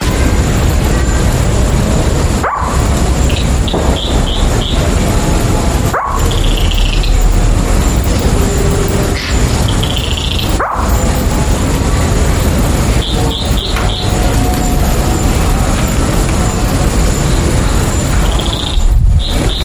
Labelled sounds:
Indian Scops Owl (Otus bakkamoena)
- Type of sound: call
- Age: adult
- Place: Kaduwela, Colombo, Western Province, Sri Lanka
- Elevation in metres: 30
- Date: 2020-04-19 07:30